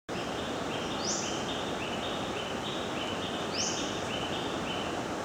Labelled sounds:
Macleay's Honeyeater (Xanthotis macleayanus)
- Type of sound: song
- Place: Malanda, Queensland, Australia
- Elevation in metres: 750
- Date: 2014-04-23 12:00
- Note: Rainforest, clear call. Could be the same as XC175870